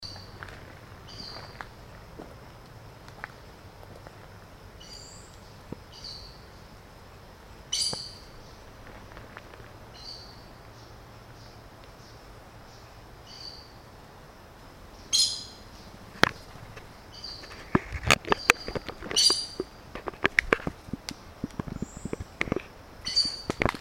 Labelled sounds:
Collared Aracari (Pteroglossus torquatus)
- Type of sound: call
- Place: Parque Nacional Cerro Azul Meámbar, Honduras
- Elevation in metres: 1600
- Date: 2015-10-02 14:30